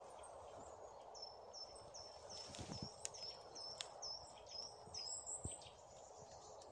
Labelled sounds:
Short-toed Treecreeper (Certhia brachydactyla)
- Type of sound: call
- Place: Stružani, Općina Oprisavci, Brodsko-posavska županija, Croatia
- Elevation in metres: 90
- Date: 2020-12-07 12:30
- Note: Certhia brachydactyla? Roving flock of tits. Birds seen and heard were Poecile palustris, Parus major, Cyanistes caeruleus, many Regulus regulus, one Regulus ignicapilla, Sitta europaea, Dendrocopos major, Aegithalos caudatus. I heard this call two times in canopy and couldnt see the bird. But it was part of the flock. What could it be? Maybe Certhia brachydactyla?